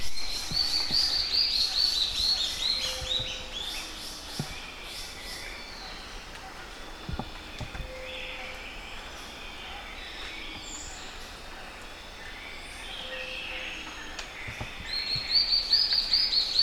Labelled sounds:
Spot-backed Antbird (Hylophylax naevius)
- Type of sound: song
- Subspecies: naevius
- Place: Caracaraí, Roraima, Brazil
- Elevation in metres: 100
- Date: 2016-01-19 07:00